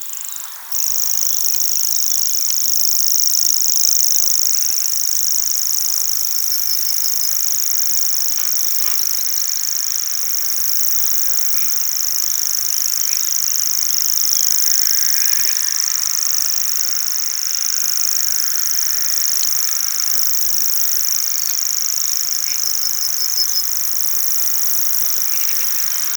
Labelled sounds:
Common Grasshopper Warbler (Locustella naevia)
- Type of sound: song